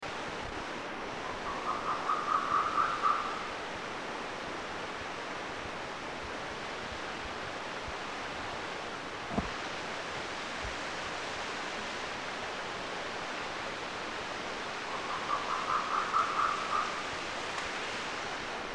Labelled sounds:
Grey Peacock-Pheasant (Polyplectron bicalcaratum)
- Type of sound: call
- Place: Miao, Changlang District, Arunachal Pradesh, India
- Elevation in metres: 320
- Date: 1998-01-02
- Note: bird calling in forest. Originally identified as Blue-bearded Bee-eater calls but Mike Nelosn has pointed out the similarity of this cut to Grey Peacock Pheasant (which was also present in the area)